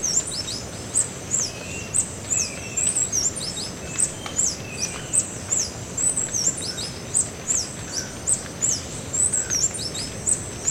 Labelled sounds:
Stripe-throated Hermit (Phaethornis striigularis)
- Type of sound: song